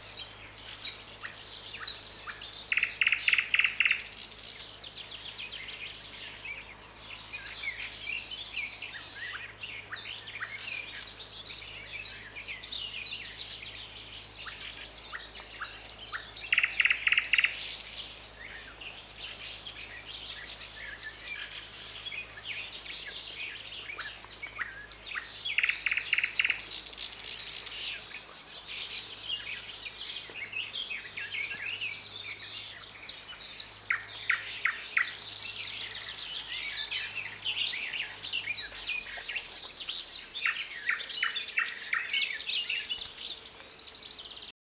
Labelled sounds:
Thrush Nightingale (Luscinia luscinia)
- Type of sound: song